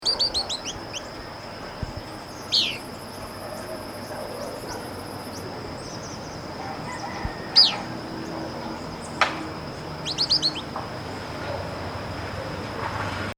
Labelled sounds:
Coopmans's Elaenia (Elaenia brachyptera)
- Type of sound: call
- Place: Mindo, Pichincha, Ecuador
- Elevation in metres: 1200
- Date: 2014-08-01 17:30
- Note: bird in Sisakuna lodge garden in town; making the pip-pip-pip in the immediate beginning, and one other burry vocalization; same bird made single clear note recorded by me and on xeno-canto as same date and time and locality; young-growth vegetation, mostly planted by man; light drizzle; calls from ca. 2 meters above ground